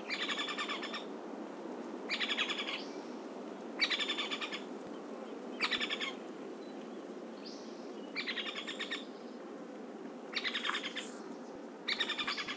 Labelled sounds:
Hairy Woodpecker (Leuconotopicus villosus)
- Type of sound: call